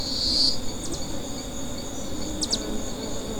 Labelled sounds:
Horned Sungem (Heliactin bilophus)
- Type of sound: song
- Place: San Lorenzo de Pampa, Beni, BO, Bolivia
- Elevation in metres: 150
- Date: 2005-12-11 16:50
- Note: Certainty: 95%. Habitat: Cerrado grassland. Weather: Overcast. Perch height: ?m. Distance to observer: ?m. Id-ed by: Voice; not seen. Sex of main vocalizer: ?. Number vocalizing: 1